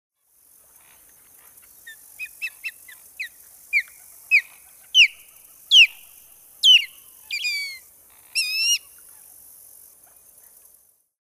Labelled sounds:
Western Osprey (Pandion haliaetus)
- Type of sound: call
- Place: Lake Apopka Wildlife Drive, Orange County, Florida, United States
- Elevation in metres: 20
- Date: 2017-08-05 09:06